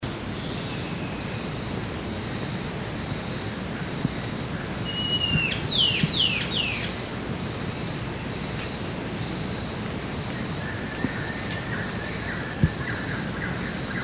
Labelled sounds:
Bare-eyed Antbird (Rhegmatorhina gymnops)
- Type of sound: song
- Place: Left bank of Rio Teles Pires, Paranaita, Mato Grosso, Brazil
- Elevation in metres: 190
- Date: 2009-06-10 09:30
- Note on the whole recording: A rare register of this species on the left bank of the Teles Pires - Tapajos system. Collected singing female individual. Male also collected. Both housed at MZUSP